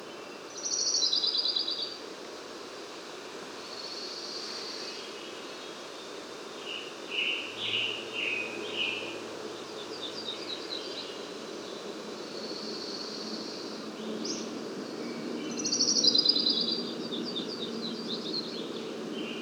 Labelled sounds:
Orange-crowned Warbler (Leiothlypis celata)
- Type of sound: song
- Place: LC Gunn Park, Canada
- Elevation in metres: 600
- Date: 2022-06-30 08:00